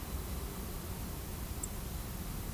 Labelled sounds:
Song Thrush (Turdus philomelos)
- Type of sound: nocturnal flight call
- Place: Vienna (near Wien), Wien, Wien, Austria
- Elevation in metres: 200
- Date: 2024-03-20 00:02